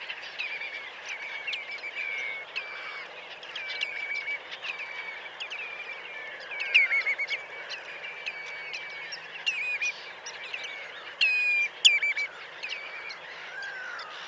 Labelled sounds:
Common Redshank (Tringa totanus)
- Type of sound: call